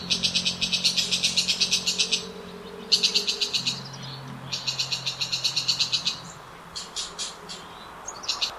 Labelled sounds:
Brown Shrike (Lanius cristatus)
- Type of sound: alarm call
- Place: Nam Kading, Laos
- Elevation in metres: 500
- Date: 2015-02-03 09:30